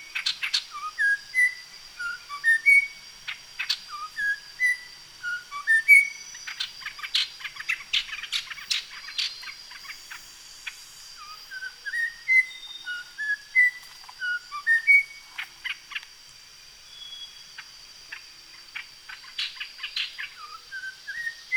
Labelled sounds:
Sooty Ant Tanager (Habia gutturalis)